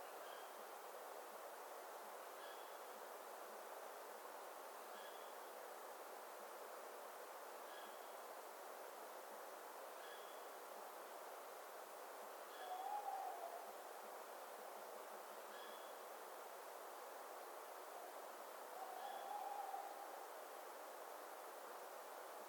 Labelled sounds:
Tawny Owl (Strix aluco)